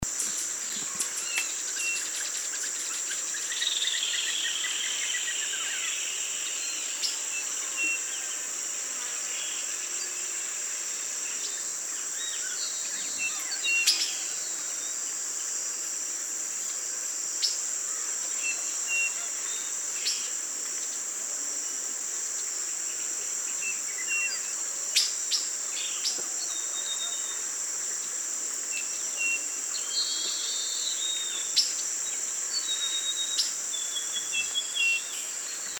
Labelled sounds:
Striped Cuckoo (Tapera naevia)
- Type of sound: song
- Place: Rio Javarí, AM. Reserva Natural Palmarí, Brazil
- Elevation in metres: 80
- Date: 2003-09-19 12:00